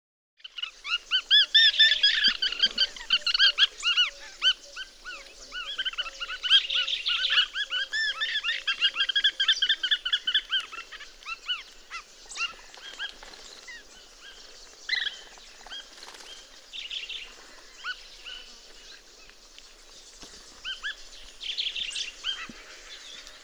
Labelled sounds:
Red-throated Bee-eater (Merops bulocki)
- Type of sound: song
- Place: Niokolo-Koba National Park, Tambacounda, Tambacounda, Senegal
- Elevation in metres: 70
- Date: 2007-02-06 08:30